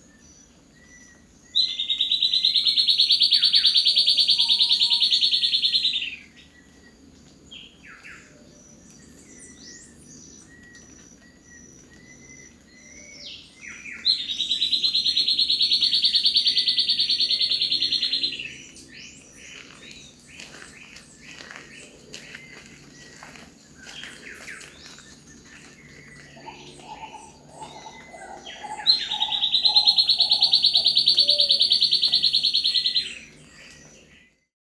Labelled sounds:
Silvered Antbird (Sclateria naevia)
- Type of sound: song